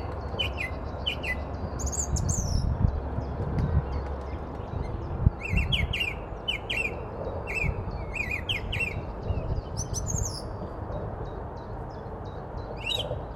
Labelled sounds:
Song Thrush (Turdus philomelos)
- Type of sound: song